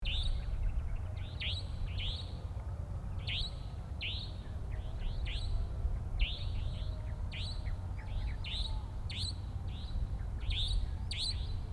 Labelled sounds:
Savanna Nightjar (Caprimulgus affinis)
- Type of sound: flight call
- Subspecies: affinis
- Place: Serangan island (west), Bali, Indonesia
- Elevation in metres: 0
- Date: 2013-10-24 06:00
- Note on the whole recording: Several birds calling on flight around me at sunset in a savannah area